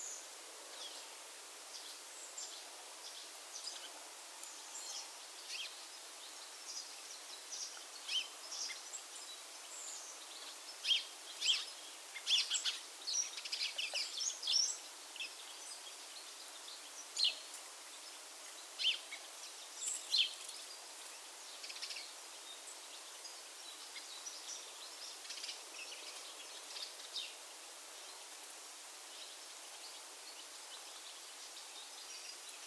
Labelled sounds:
Redwing (Turdus iliacus)
- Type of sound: call